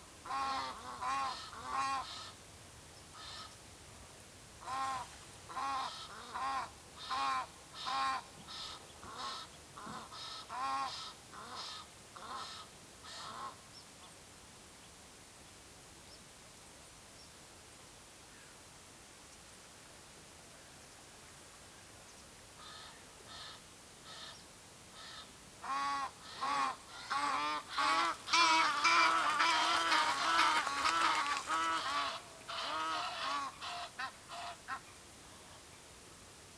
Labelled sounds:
Egyptian Goose (Alopochen aegyptiaca)
- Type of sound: call